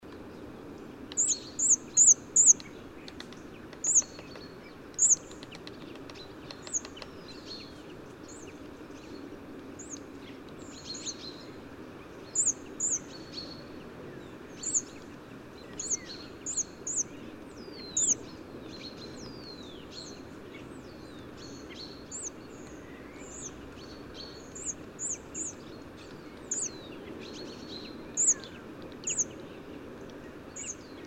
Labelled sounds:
Hawfinch (Coccothraustes coccothraustes)
- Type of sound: call
- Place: L'Anoia (near Veciana), Barcelona, Catalunya, Spain
- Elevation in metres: 750
- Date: 2019-11-29 08:30